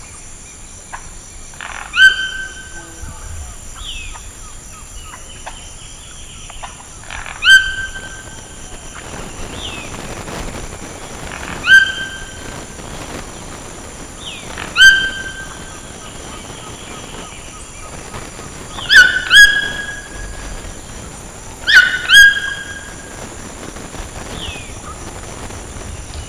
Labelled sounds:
White-throated Toucan (Ramphastos tucanus)
- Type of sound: song
- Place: Anavilhanas Archipelago, Amazonas, Brazil
- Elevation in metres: 10
- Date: 2016-05-14 07:00